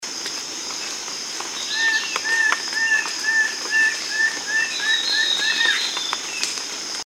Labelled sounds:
Plain-winged Antshrike (Thamnophilus schistaceus)
- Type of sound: song
- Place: Parque Nacional da Amazônia, Brazil
- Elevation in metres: 90
- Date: 2000-09-06 07:49